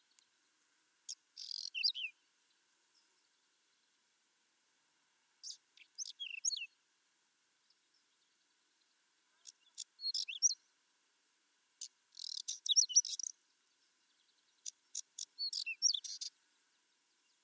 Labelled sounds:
Whinchat (Saxicola rubetra)
- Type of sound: song